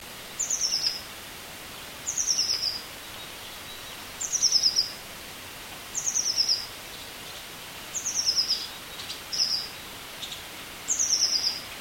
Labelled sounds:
European Serin (Serinus serinus)
- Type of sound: call
- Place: Fontenebro, Collado Villalba, Madrid, Spain
- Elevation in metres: 980
- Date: 2009-03-25 10:00